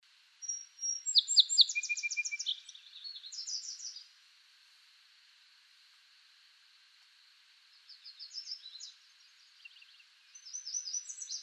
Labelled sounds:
Song Sparrow (Melospiza melodia)
- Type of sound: song
- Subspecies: montana
- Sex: male
- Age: adult
- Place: Kingston Canyon, Toiyabe Range, Nevada, United States
- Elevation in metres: 2100
- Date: 2018-06-06 20:27
- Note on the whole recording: vesper song; interval shortened at 0:54